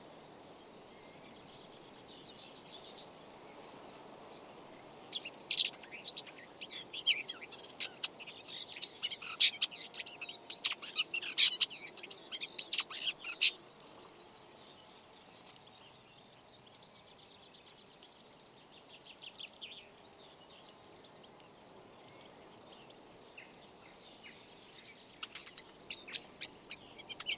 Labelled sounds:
Red-backed Shrike (Lanius collurio)